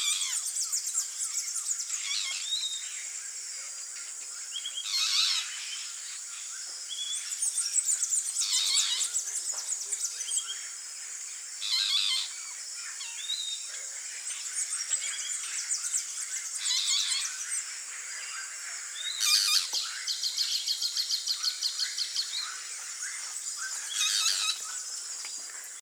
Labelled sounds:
Boat-billed Flycatcher (Megarynchus pitangua)